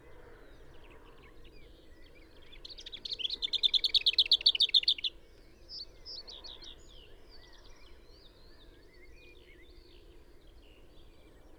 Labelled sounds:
Lesser Whitethroat (Curruca curruca)
- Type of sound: song
- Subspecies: curruca
- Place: Ryedale District (near Helperthorpe), North Yorkshire, England, United Kingdom
- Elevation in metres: 80
- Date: 2023-05-08 06:44